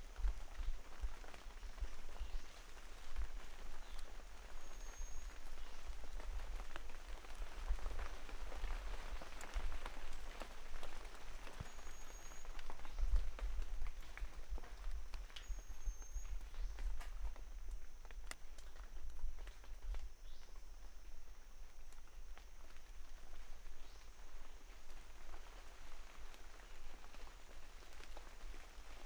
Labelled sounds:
Andean Laniisoma (Laniisoma buckleyi)